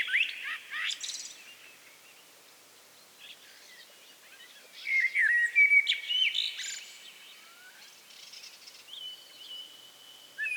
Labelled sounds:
Common Blackbird (Turdus merula)
- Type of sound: song